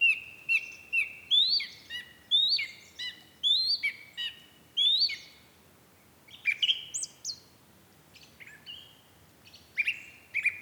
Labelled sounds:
Song Thrush (Turdus philomelos)
- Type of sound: song